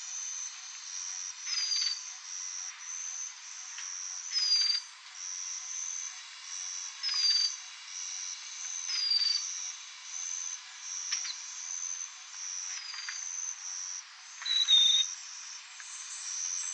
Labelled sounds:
Little Slaty Flycatcher (Ficedula basilanica)
- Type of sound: song